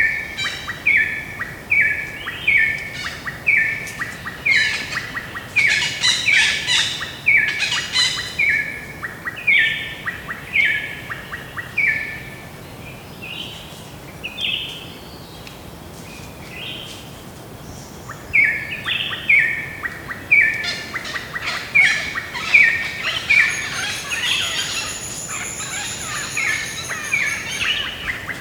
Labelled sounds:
Greater Racket-tailed Drongo (Dicrurus paradiseus)
- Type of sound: song